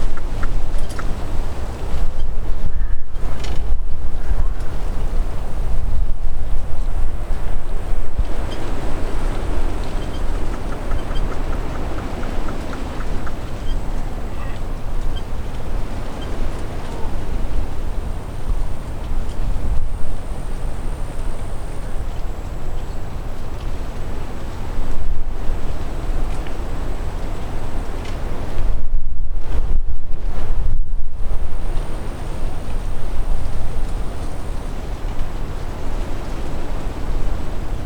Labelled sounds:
Green Heron (Butorides virescens)
- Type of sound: call